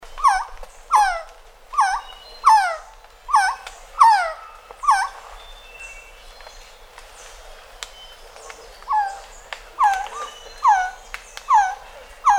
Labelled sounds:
Resplendent Quetzal (Pharomachrus mocinno)
- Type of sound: song
- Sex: male
- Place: Monte Verde Cloud Forest Reserve, Costa Rica
- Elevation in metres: 1700
- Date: 2013-05-30 12:43